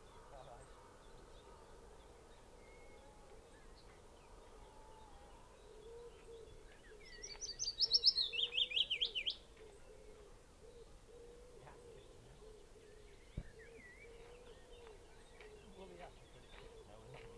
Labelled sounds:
Willow Warbler (Phylloscopus trochilus)
- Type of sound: song